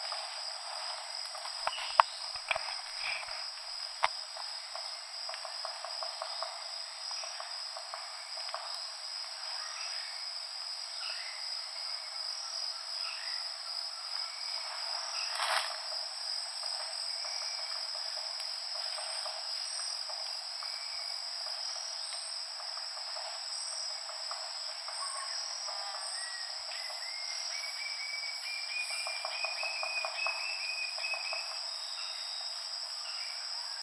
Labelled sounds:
Bronzy Jacamar (Galbula leucogastra)
- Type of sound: song